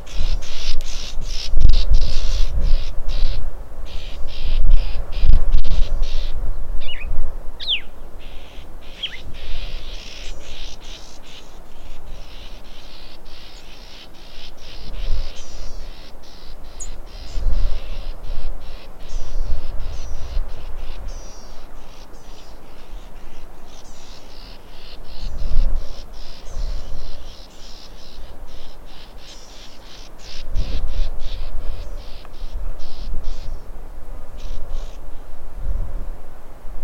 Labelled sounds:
Grey Vireo (Vireo vicinior)